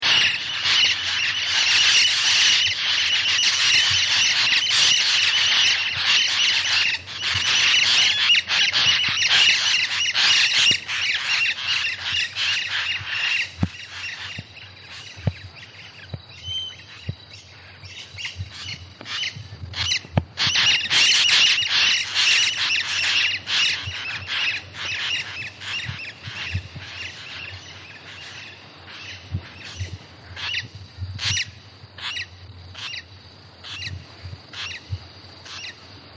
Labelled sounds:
Scaly-headed Parrot (Pionus maximiliani)
- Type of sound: flight call
- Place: El Tunal, near Río Pilaya, Tarija, Bolivia
- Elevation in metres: 1600
- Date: 1992-03-13